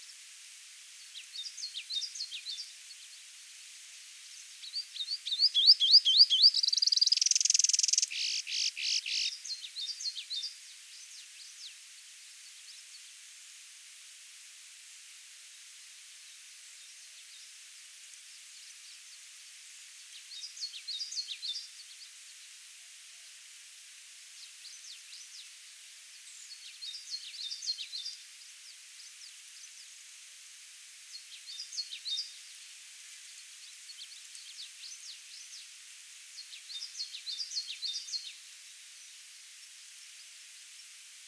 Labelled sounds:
Cinnamon-rumped Seedeater (Sporophila torqueola)
- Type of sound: song